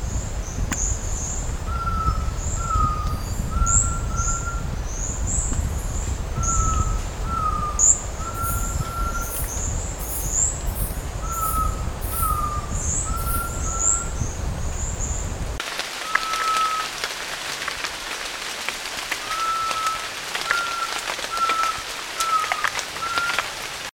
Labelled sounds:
Tawny-faced Quail (Rhynchortyx cinctus)
- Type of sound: call